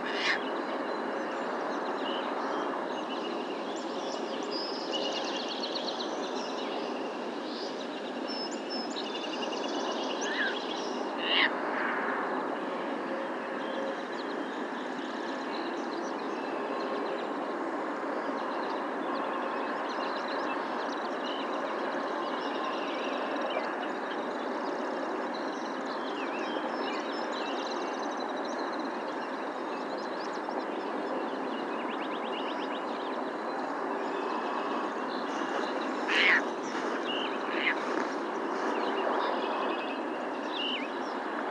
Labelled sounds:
Caspian Tern (Hydroprogne caspia)